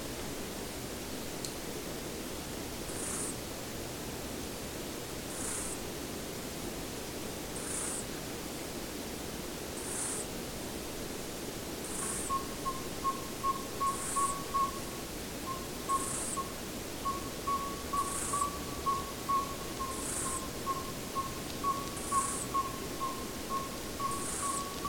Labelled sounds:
Northern Saw-whet Owl (Aegolius acadicus)